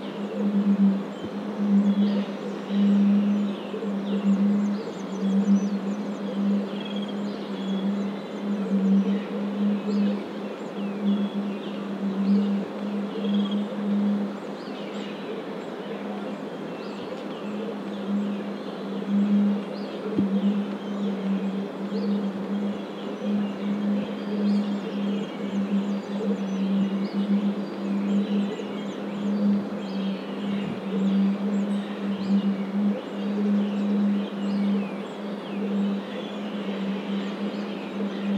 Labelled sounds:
Red-ruffed Fruitcrow (Pyroderus scutatus)